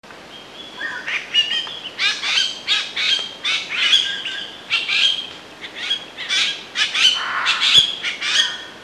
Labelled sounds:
Northern Mountain Cacique (Cacicus leucoramphus)
- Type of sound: call
- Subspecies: leucoramphus
- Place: Huiquilla (ACP) - Amazonas, Peru
- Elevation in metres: 2500